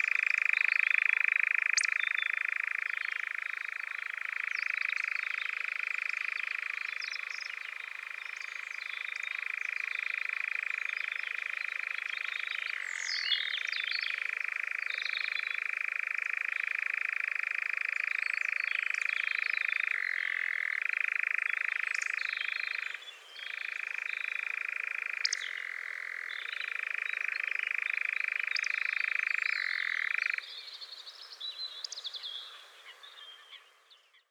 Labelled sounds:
European Nightjar (Caprimulgus europaeus)
- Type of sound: song